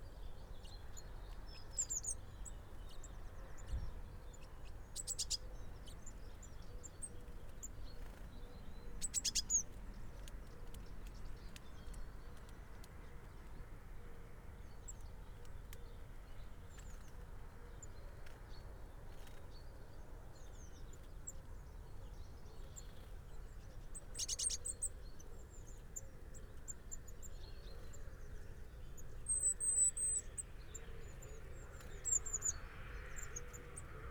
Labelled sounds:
Eurasian Blue Tit (Cyanistes caeruleus)